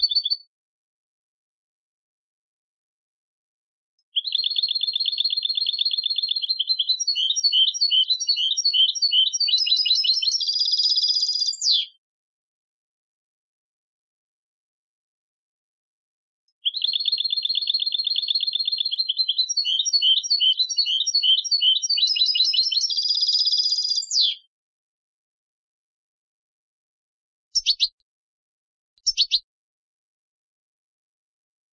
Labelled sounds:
European Goldfinch (Carduelis carduelis)
- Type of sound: song